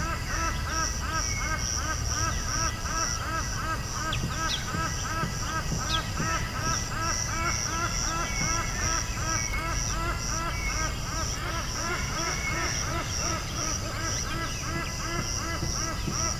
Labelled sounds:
Black-and-white-casqued Hornbill (Bycanistes subcylindricus)